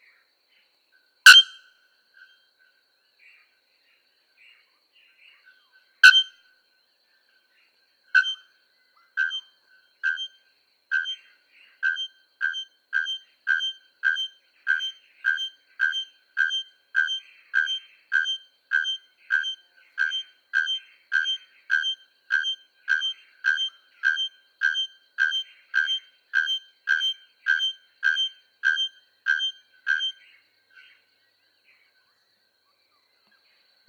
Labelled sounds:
Bare-throated Bellbird (Procnias nudicollis)
- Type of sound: song